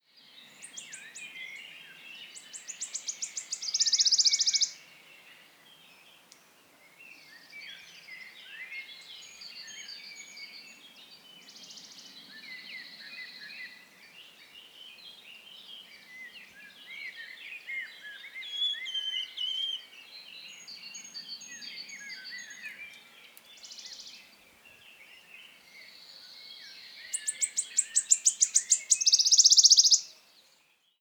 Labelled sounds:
Wood Warbler (Phylloscopus sibilatrix)
- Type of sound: song
- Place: Roussayrolles, Tarn, Occitanie, France
- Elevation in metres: 420
- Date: 2017-04-16 11:30
- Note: A male singing while on creeping migration. Same bird as XC385412. High-pass filter (1000Hz, 6dB)